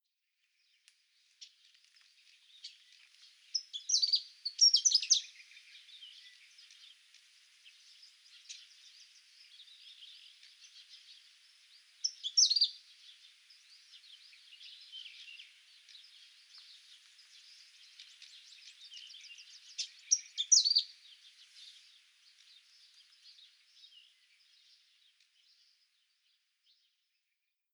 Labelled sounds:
Plain Leaf Warbler (Phylloscopus neglectus)
- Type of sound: song
- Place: Tanuf, Ad Dakhiliyah Governorate, Oman
- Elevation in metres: 650
- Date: 2019-02-18 09:31